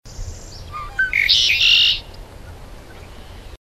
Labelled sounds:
Red-winged Blackbird (Agelaius phoeniceus)
- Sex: male
- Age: adult
- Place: St. Marks NWR, Wakulla County, Florida, United States
- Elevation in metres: 0
- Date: 2018-04-07 11:10
- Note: Normalized. Observed from road calling from tall grass in wetlands area